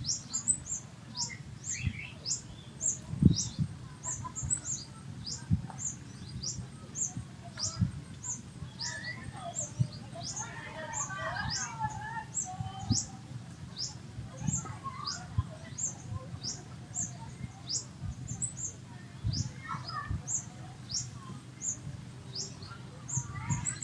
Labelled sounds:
Purple-throated Sunbird (Leptocoma sperata)
- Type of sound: call